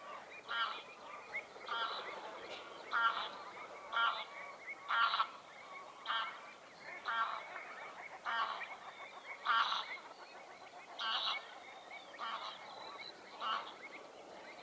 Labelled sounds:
Greylag Goose (Anser anser)
- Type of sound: call
- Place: Tierra de Campos (near Otero de Sariegos), Zamora, Castilla y León, Spain
- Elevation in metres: 700
- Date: 2024-03-15 14:00